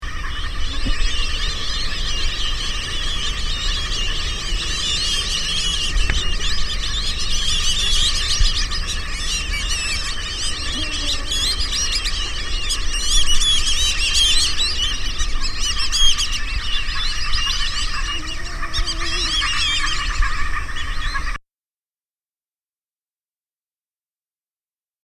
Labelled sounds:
Black-bellied Whistling Duck (Dendrocygna autumnalis)
- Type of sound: contact call
- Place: PM Mexico Minatitlan, refineria de SAnta Alejandrina, Veracruz
- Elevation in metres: 5
- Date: 2011-01-31 19:00